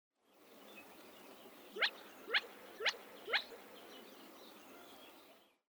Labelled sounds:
Gambel's Quail (Callipepla gambelii)
- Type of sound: call
- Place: bird feeders on Foothills Road, Portal, Arizona, United States
- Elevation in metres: 1400
- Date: 2013-03-14 15:40
- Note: near bird feeding station